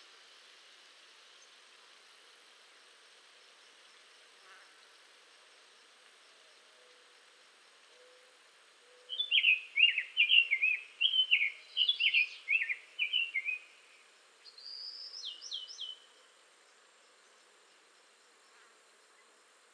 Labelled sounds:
Summer Tanager (Piranga rubra)
- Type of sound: song